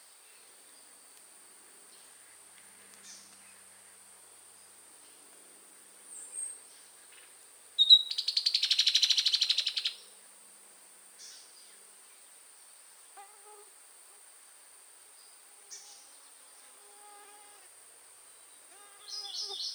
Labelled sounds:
Abert's Towhee (Melozone aberti)
- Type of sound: song